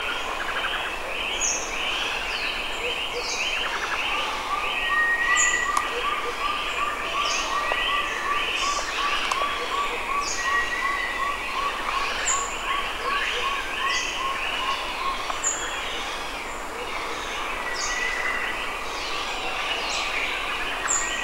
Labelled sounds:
Tody Motmot (Hylomanes momotula)